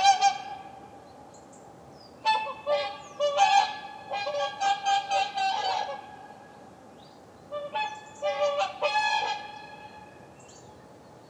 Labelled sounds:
Whooper Swan (Cygnus cygnus)
- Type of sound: call